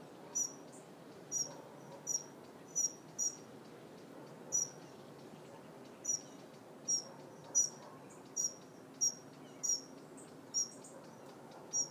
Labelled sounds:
Dunnock (Prunella modularis)
- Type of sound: call